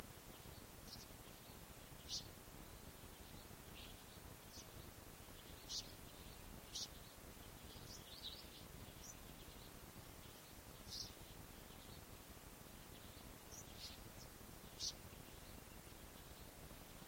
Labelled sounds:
Speckle-fronted Weaver (Sporopipes frontalis)
- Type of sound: call
- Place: Mara Siria Camp, Mara Triangle, Kenya
- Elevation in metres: 1800
- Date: 2014-10-24 08:00